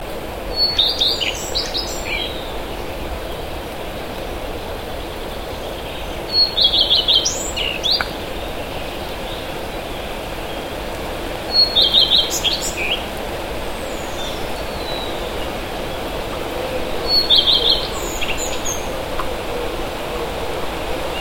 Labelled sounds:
Common Redstart (Phoenicurus phoenicurus)
- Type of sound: song
- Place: Kijfhoek, Meijendel, Zuid-Holland, Netherlands
- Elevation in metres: 0
- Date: 2012-05-20 8:00
- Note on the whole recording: one of several at this location